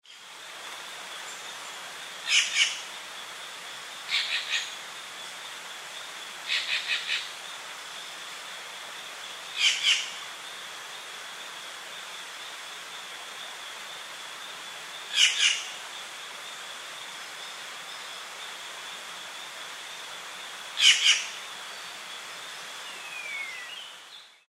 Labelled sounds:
Inca Jay (Cyanocorax yncas)
- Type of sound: song
- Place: PRN Barbas-Bremen // Circuito Turistico Sur Oriente, Pereira, Risaralda, Colombia
- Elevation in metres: 2000
- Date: 2019-02-12 07:00